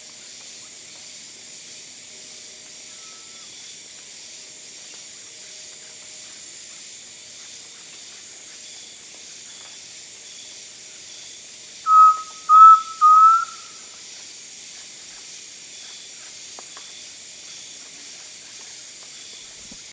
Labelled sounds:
Undulated Tinamou (Crypturellus undulatus)
- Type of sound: song